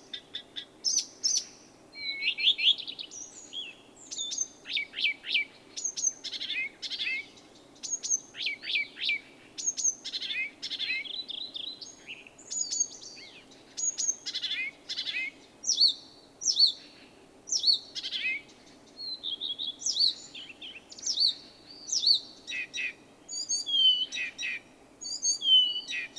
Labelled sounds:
Blyth's Reed Warbler (Acrocephalus dumetorum)